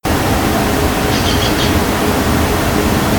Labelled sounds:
Ring Ouzel (Turdus torquatus)
- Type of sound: nocturnal flight call
- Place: Castelnau-le-Lez, Hérault, Occitanie, France
- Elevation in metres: 40
- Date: 2019-10-31 04:00
- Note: Sounds much like torquatus instead of pilaris, which is probably less common in the area